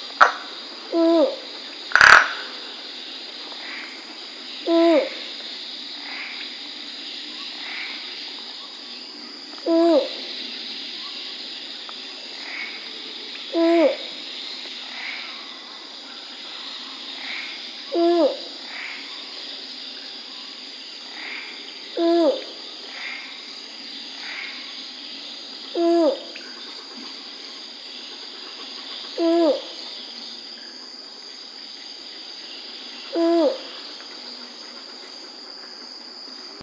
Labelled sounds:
Zigzag Heron (Zebrilus undulatus)
- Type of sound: song